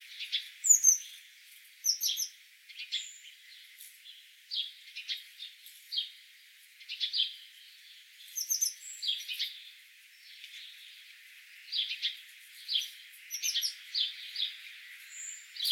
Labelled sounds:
Eurasian Blue Tit (Cyanistes caeruleus)
- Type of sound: call
- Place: Augsburg, Vogelmauer 13, Germany
- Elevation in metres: 480
- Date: 2015-03-24
- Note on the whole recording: at my home - in backyard -- Pass. domesticus: call - Great Tit: call